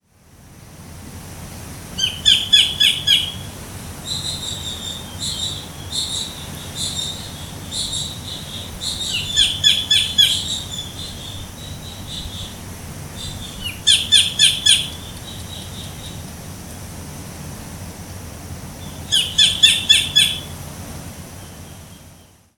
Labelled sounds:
Collared Kingfisher (Todiramphus chloris)
- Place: Kampong Mantanani, Sabah, Malaysia
- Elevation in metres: 0
- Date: 2022-08-27 12:30